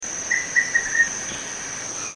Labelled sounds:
Grey-headed Piprites (Piprites griseiceps)
- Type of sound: unknown
- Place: Rancho Naturalista, Costa Rica
- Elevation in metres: 950
- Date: 2013-08-27 11:00